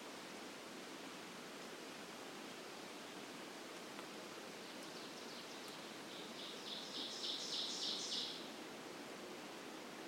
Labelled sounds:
Ovenbird (Seiurus aurocapilla)